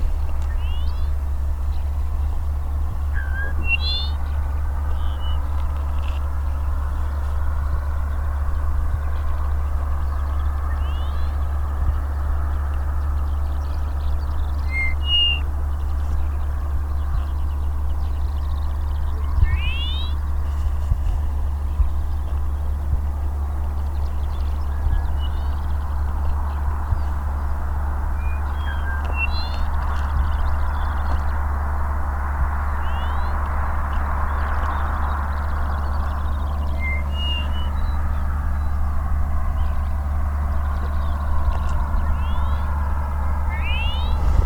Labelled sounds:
Dupont's Lark (Chersophilus duponti)
- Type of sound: song
- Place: Ait Ayach, Khenifra Province, Drâa-Tafilalet, Morocco
- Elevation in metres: 1500
- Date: 2018-04-04 07:45